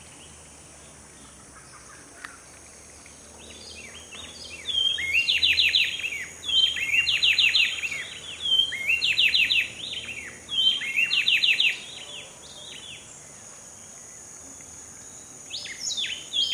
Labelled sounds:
Rufous-breasted Wren (Pheugopedius rutilus)
- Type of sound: song